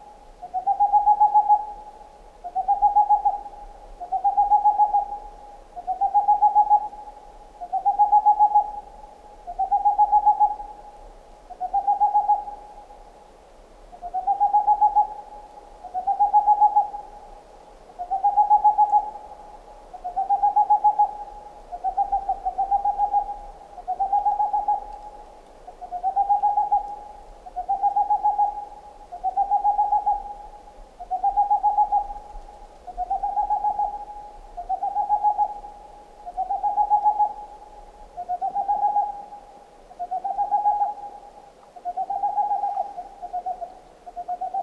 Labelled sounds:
Boreal Owl (Aegolius funereus)